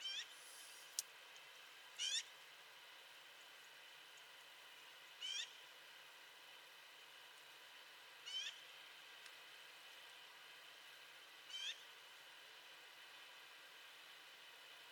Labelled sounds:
Black-billed Magpie (Pica hudsonia)
- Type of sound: call